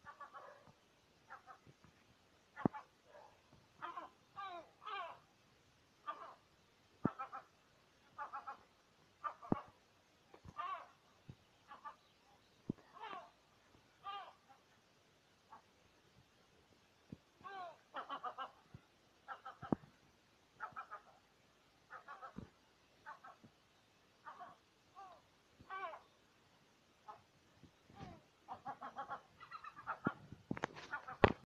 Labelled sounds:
Great Black-backed Gull (Larus marinus)